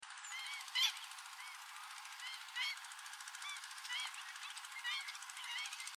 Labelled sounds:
Black-winged Stilt (Himantopus himantopus)
- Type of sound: call
- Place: Lat Krabang, Thailand
- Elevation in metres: 0
- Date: 2018-11-10 08:00